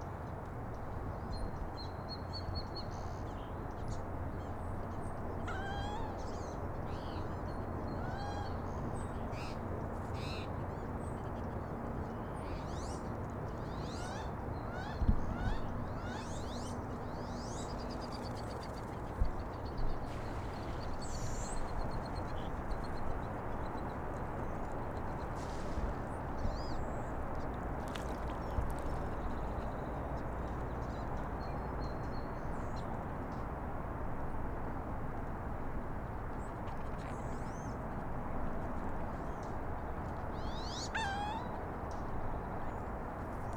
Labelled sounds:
Wood Duck (Aix sponsa)
- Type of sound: call